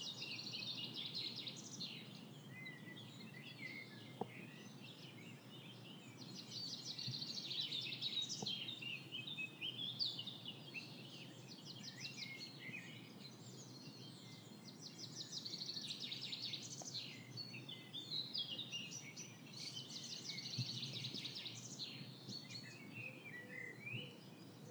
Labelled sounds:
Eurasian Blackcap (Sylvia atricapilla)